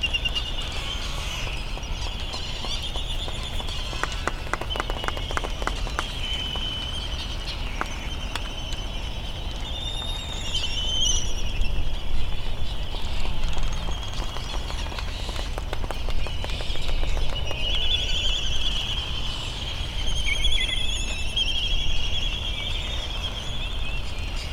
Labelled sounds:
Laysan Albatross (Phoebastria immutabilis)